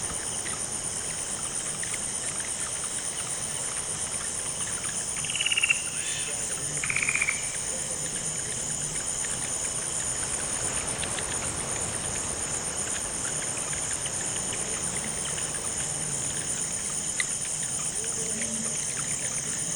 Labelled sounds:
Common Skittering Frog (Euphlyctis cyanophlyctis)